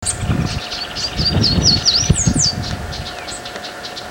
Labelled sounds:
Golden-crowned Warbler (Basileuterus culicivorus)
- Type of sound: call, song
- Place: Estância Santa Maria - Jaguarão, Rio Grande do Sul, Brazil
- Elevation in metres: 25